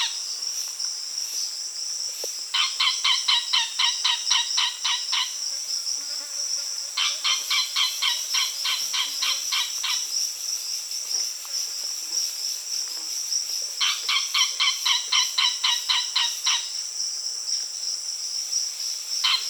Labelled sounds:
Sulphur-bellied Tyrant-Manakin (Neopelma sulphureiventer)
- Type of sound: call